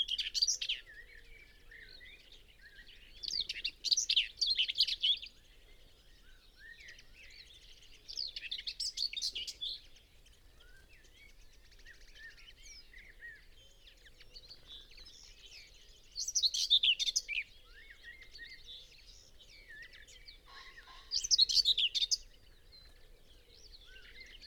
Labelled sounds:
Common Whitethroat (Curruca communis)
- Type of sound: song